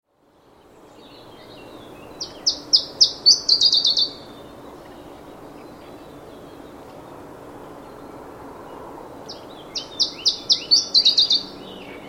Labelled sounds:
Iberian Chiffchaff (Phylloscopus ibericus)
- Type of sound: song
- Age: adult
- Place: Brañas de Laíño, Dodro, A Coruña, Galicia, Spain
- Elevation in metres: 0
- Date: 2021-04-14 12:00